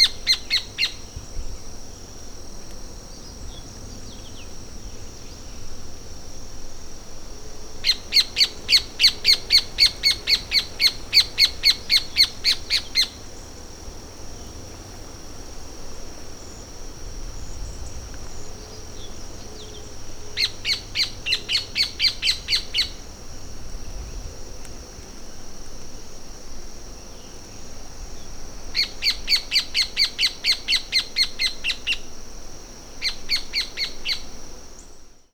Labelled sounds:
Rufous Hornero (Furnarius rufus)